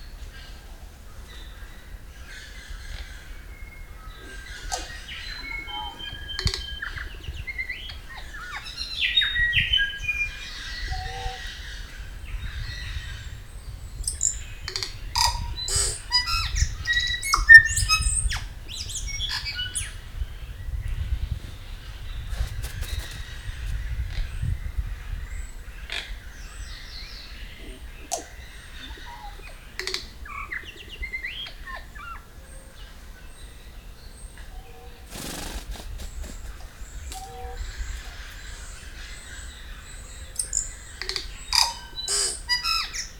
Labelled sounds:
Tui (Prosthemadera novaeseelandiae)
- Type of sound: song